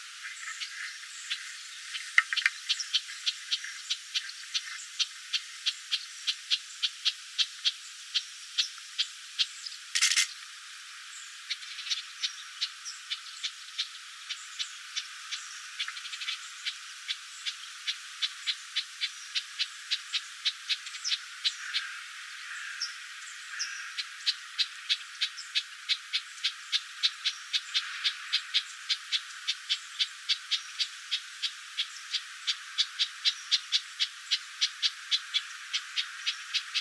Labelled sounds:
Garden Warbler (Sylvia borin)
- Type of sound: call